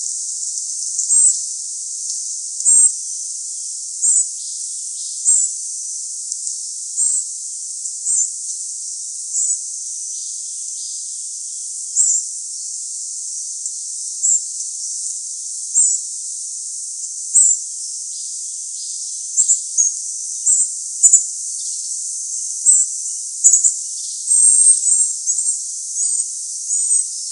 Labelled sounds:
Red-faced Crimsonwing (Cryptospiza reichenovii)